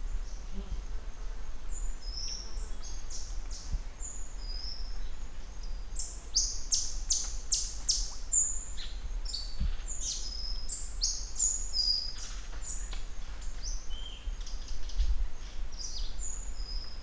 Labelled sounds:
Scaly-breasted Hummingbird (Phaeochroa cuvierii)
- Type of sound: song